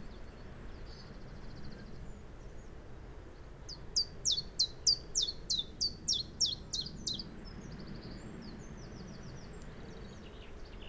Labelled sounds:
Common Chiffchaff (Phylloscopus collybita)
- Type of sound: song